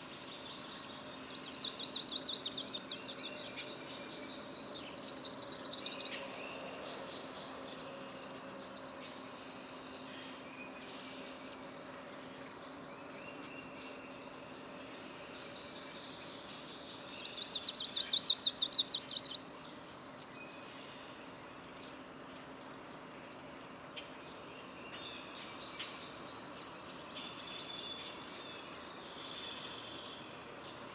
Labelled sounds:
Palm Warbler (Setophaga palmarum)
- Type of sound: song